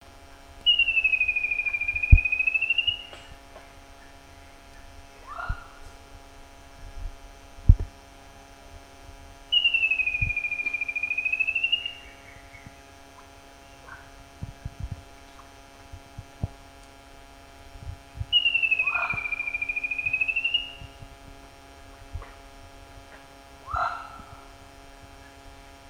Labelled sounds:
Rufous-capped Antthrush (Formicarius colma)
- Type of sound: song
- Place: Reserva Biologica do Gurupi, Brazil
- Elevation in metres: 190
- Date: 2017-12-08 06:30